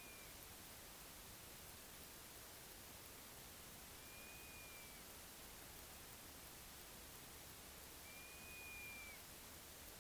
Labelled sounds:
Eurasian Whimbrel (Numenius phaeopus)